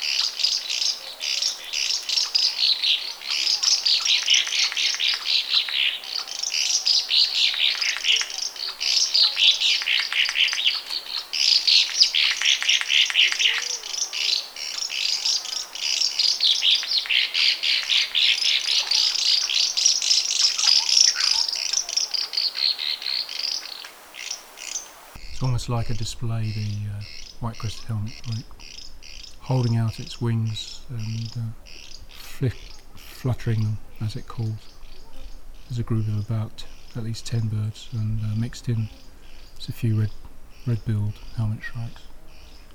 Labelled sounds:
White-crested Helmetshrike (Prionops plumatus)
- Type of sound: call